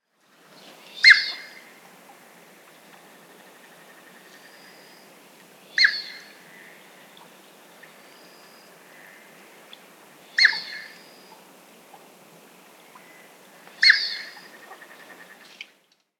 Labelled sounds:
Chestnut Teal (Anas castanea)
- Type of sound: song
- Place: Dunn's Swamp, Wollemi National Park, New South Wales, Australia
- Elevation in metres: 650
- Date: 2016-10-24 04:00